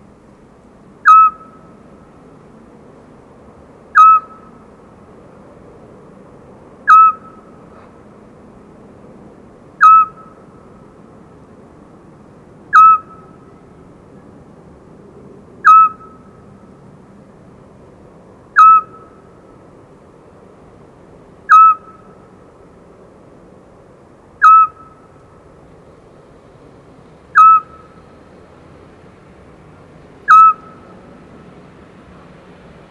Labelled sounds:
Eurasian Scops Owl (Otus scops)
- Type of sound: song